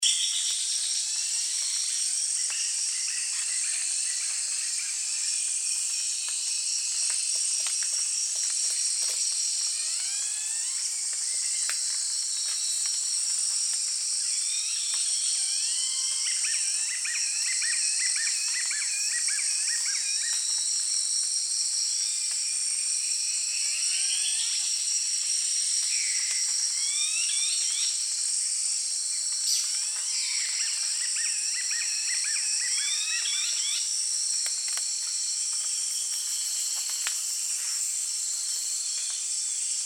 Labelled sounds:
Strong-billed Woodcreeper (Xiphocolaptes promeropirhynchus)
- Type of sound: call, song
- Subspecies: orenocensis
- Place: ACTS, Loreto, Peru
- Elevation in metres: 110
- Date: 2013-12-27 15:30